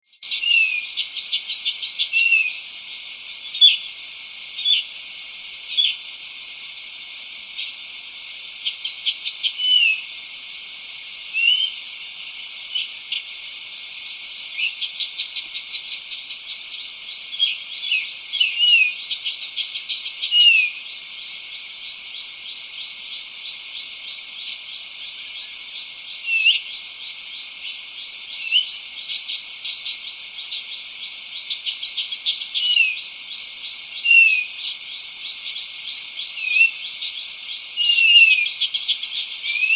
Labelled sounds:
Ochraceous Bulbul (Alophoixus ochraceus)
- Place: Khao Panom Bencha, Thailand
- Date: 2002-12-28